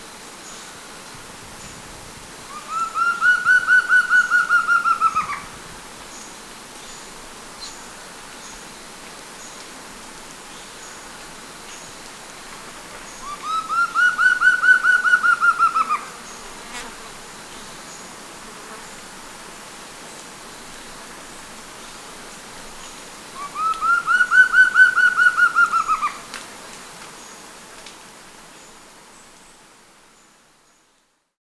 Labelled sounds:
Plumbeous Antvireo (Dysithamnus plumbeus)
- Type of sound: canto